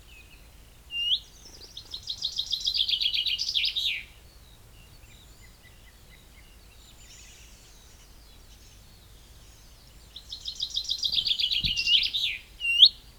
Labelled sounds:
Willow Warbler (Phylloscopus trochilus)
- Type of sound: call